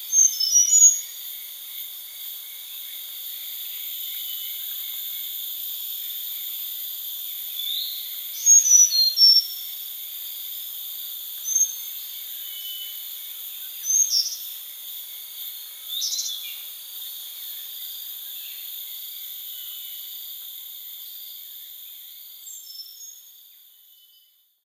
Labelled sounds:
Rufous-chested Flycatcher (Ficedula dumetoria)
- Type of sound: song